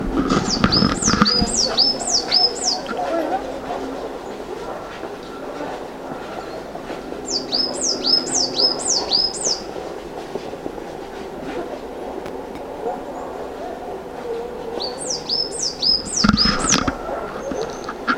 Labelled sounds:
Coal Tit (Periparus ater)
- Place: Égat, Pyrénées-Orientales, Occitanie, France
- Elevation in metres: 1800
- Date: 2021-01-29 16:30